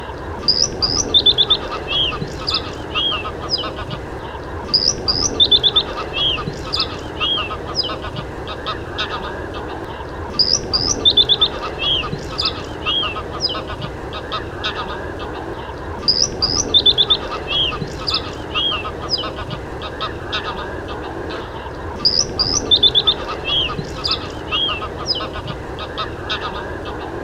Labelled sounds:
Bluethroat (Luscinia svecica)
- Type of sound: song
- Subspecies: cyanecula
- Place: Haastrecht, Krimpenerwaard, Zuid-Holland, Netherlands
- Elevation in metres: 0
- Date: 2021-04-11 08:40
- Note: This is probably the same bird as XC638055 p.s. the intervals between the phrases are longer because I cut out a very annoying Greylag Goose